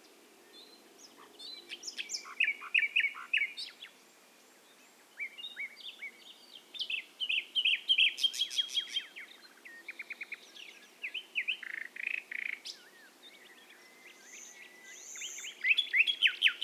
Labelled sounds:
Common Nightingale (Luscinia megarhynchos)
- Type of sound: song